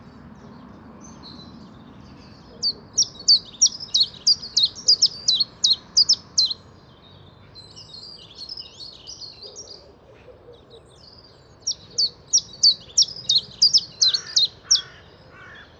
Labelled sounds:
Common Chiffchaff (Phylloscopus collybita)
- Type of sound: song